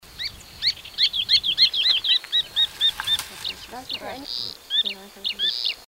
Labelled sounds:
Madagascar Flufftail (Sarothrura insularis)
- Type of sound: call
- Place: Ranomafana National Park, Fianarantsoa, Madagascar
- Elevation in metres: 1100
- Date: 2013-11-07 16:00